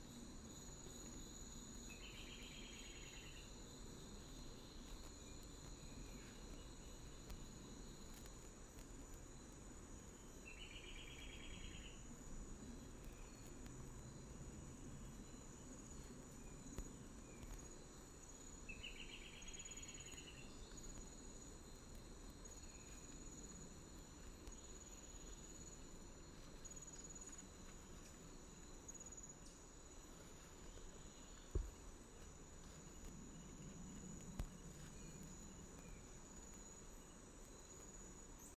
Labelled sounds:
Dusky Antbird (Cercomacroides tyrannina)
- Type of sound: song